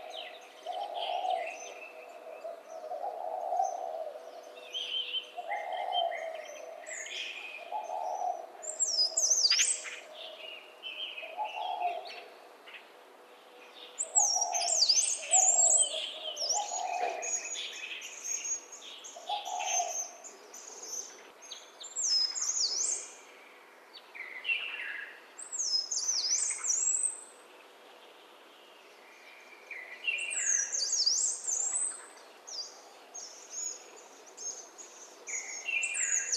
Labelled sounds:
Yellow-browed Warbler (Phylloscopus inornatus)